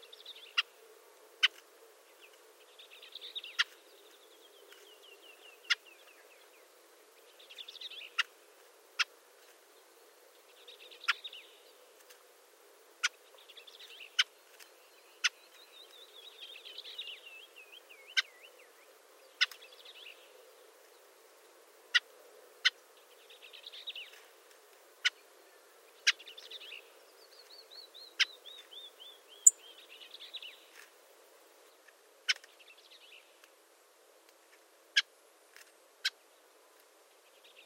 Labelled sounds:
Five-striped Sparrow (Amphispizopsis quinquestriata)
- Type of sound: call
- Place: Tubac, Santa Cruz County, Arizona, United States
- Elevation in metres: 950
- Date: 2015-03-22 12:00